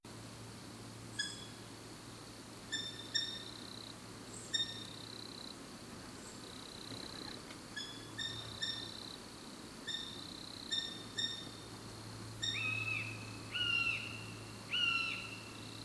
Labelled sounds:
Eurasian Hobby (Falco subbuteo)
- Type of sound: call
- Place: Vouillé, Vienne, Nouvelle-Aquitaine, France
- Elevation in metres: 140
- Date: 2020-07-28 14:00
- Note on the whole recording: Bird seen but not while calling